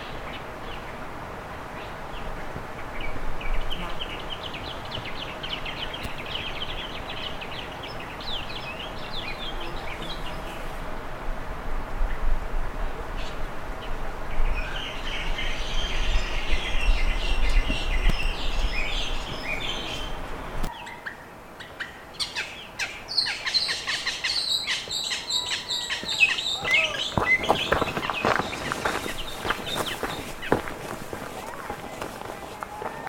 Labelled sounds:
Colombian Mountain Grackle (Macroagelaius subalaris)
- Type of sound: song